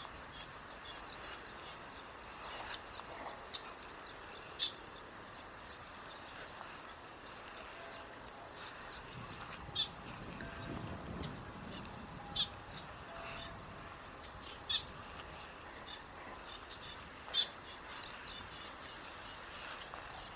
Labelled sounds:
Eurasian Reed Warbler (Acrocephalus scirpaceus)
- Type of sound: begging call